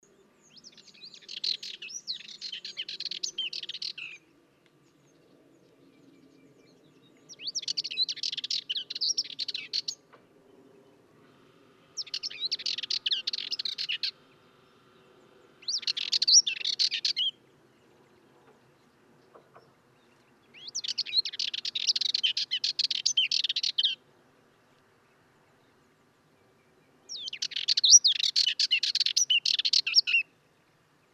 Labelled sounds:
Sardinian Warbler (Curruca melanocephala)
- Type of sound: song
- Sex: male
- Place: Serra de Rubió, Anoia, Catalunya, Spain
- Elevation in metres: 800
- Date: 2018-06-25 08:30